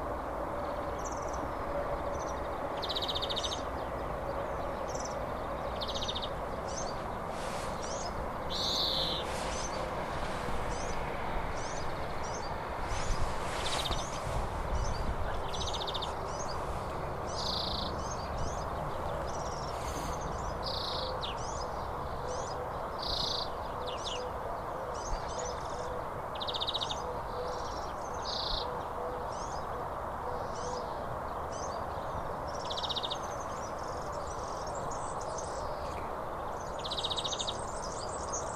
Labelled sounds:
European Greenfinch (Chloris chloris)